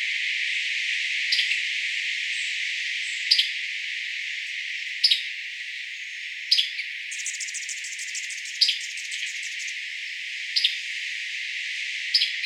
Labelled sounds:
Summer Tanager (Piranga rubra)
- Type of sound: call